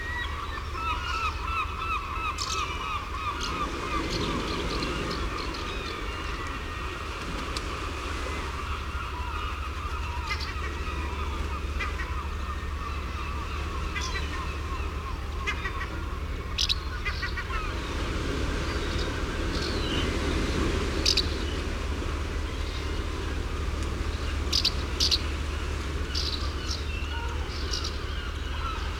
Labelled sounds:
Common House Martin (Delichon urbicum)
- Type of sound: alarm call, call, flight call, song
- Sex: female, male
- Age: juvenile
- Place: Staithes, Redcar and Cleveland, England, United Kingdom
- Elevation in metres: 10
- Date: 2003-08-03
- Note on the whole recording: House martin calls soundscape ... not filtered ... parabolic ... colony of nests underneath an overhanging cliff face ... all sorts of background noises